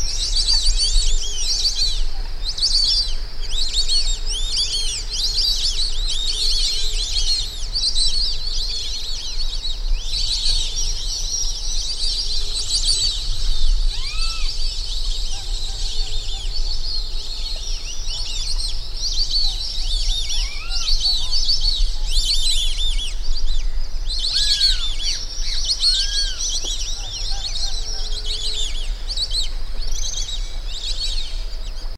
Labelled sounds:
White-faced Whistling Duck (Dendrocygna viduata)